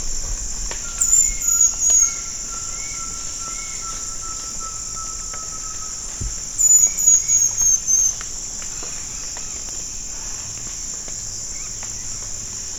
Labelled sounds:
White-eyed Stipplethroat (Epinecrophylla leucophthalma)
- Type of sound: song
- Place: CICRA, PE, Peru
- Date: 2007-04-12 07:45
- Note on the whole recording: Habitat: Terra firme. Weather: Warm, cloudy. Perch height: 5m. Distance to observer: 6m. Id-ed by: Voice+sight. Sex of main vocalizer: M. Number vocalizing: 1